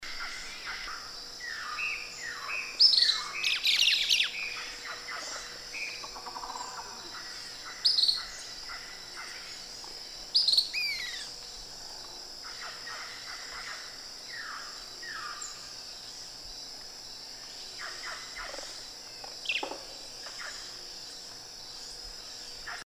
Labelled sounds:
Tropical Kingbird (Tyrannus melancholicus)
- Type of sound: call
- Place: Chan Chich lodge, Belize
- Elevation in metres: 140
- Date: 2019-03-05 06:12